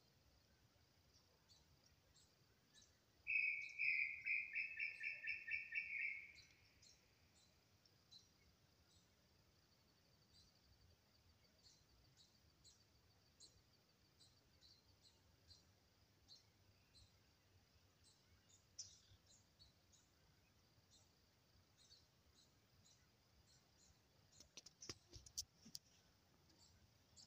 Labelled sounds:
Brown Tinamou (Crypturellus obsoletus)
- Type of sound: duet